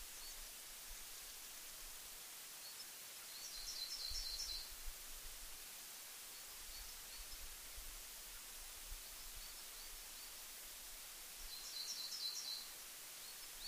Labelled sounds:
Coal Tit (Periparus ater)